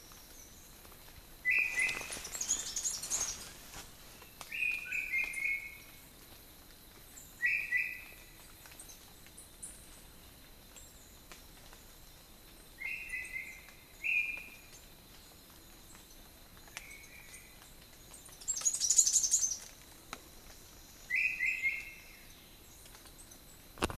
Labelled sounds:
Black-eared Hemispingus (Sphenopsis melanotis)
- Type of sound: call